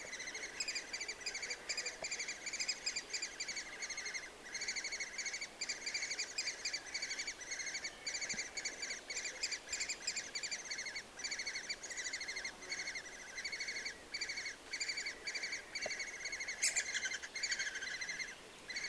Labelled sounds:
Great Spotted Woodpecker (Dendrocopos major)
- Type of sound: begging call
- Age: juvenile
- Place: Fertőrákos, Sopron–Fertődi, Gyor-Moson-Sopron, Hungary
- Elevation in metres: 15
- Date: 2018-05-17 11:00